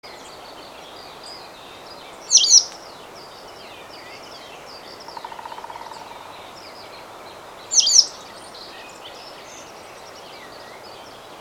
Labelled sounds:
White Wagtail (Motacilla alba)
- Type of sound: call
- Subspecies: leucopsis
- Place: Mikhaylovskiy rayon, Primorskiy kray, Russian Federation
- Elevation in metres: 260
- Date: 2015-04-28 07:30